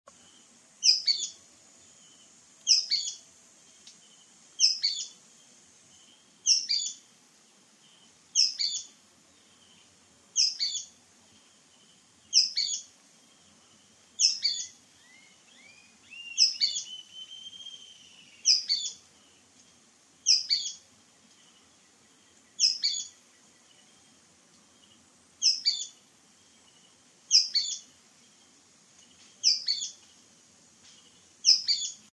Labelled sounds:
Sooty-fronted Spinetail (Synallaxis frontalis)
- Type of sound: song
- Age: adult
- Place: Cadoz, Coqueiro Seco, Alagoas, Brazil
- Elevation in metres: 40
- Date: 2021-04-28 09:30